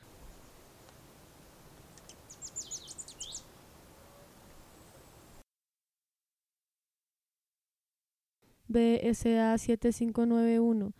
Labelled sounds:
Tyrian Metaltail (Metallura tyrianthina)
- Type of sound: song
- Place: La Cristalina, Aranzazu, Caldas, Colombia
- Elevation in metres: 3300
- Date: 2002-02-19